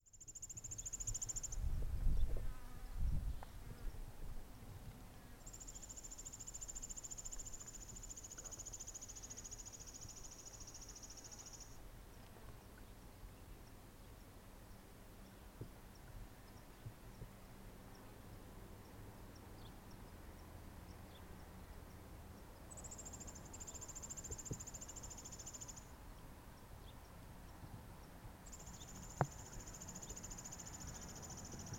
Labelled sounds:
Arabian Babbler (Argya squamiceps)
- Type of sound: call
- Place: Wadi near Masafi, Ras al Khaimah, United Arab Emirates
- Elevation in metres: 550
- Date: 2020-03-17 14:30
- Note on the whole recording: Group of 3 close in low tree, giving tittering calls. Same group as featured in XC544172